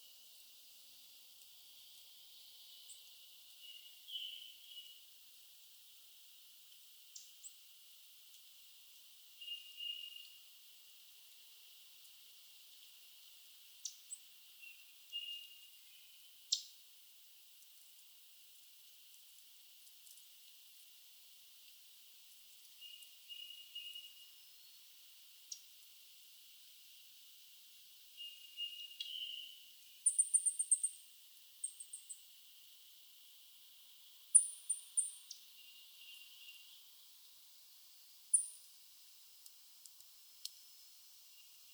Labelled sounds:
Ovenbird (Seiurus aurocapilla)